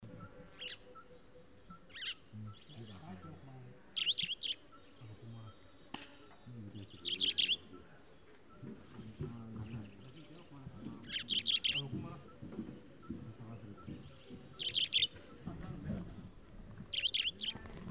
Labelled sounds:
Sahel Bush Sparrow (Gymnoris dentata)
- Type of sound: song
- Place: Comoe-Leraba Confluence, Forêt Classée Comoe-Leraba, Cascades, Burkina Faso
- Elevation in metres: 220
- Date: 2012-12-09 12:30
- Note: singing from a three, bird photographed by Marco Pavia